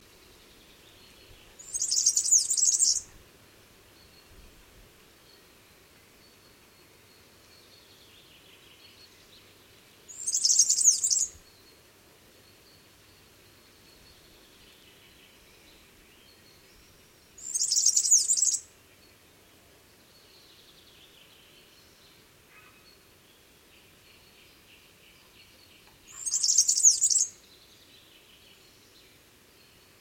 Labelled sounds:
European Serin (Serinus serinus)
- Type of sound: song
- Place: Moirans, France
- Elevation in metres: 220
- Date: 2004-05-15 12:00